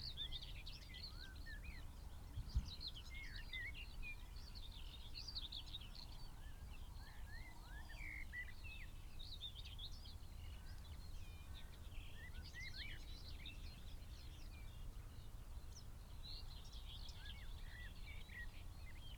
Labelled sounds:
Common Whitethroat (Curruca communis)
- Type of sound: song